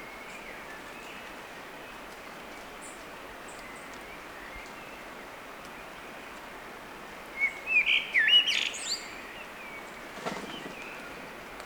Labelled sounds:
Common Blackbird (Turdus merula)
- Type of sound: song